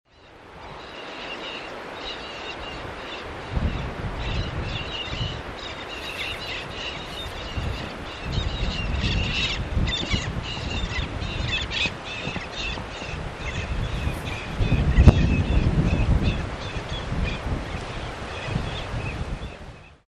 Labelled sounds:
Golden-plumed Parakeet (Leptosittaca branickii)
- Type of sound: flight call
- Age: adult
- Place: Hoya de Loja - Área Urbana, Ecuador
- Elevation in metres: 2300
- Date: 2015-11-08 16:30